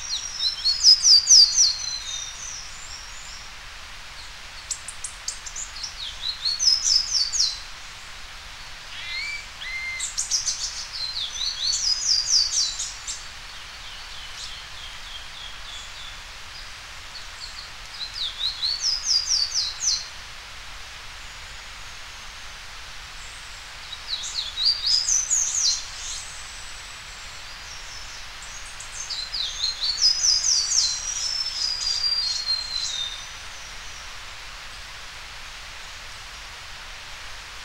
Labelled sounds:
Golden-crowned Warbler (Basileuterus culicivorus)
- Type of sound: call, song
- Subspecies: hypoleucus
- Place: Serra da Canastra, Minas Gerais, Brazil
- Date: 2004-08-02 08:30
- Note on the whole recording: ID certainty 100%. (Archiv. tape 329 side A track 34 seq. B)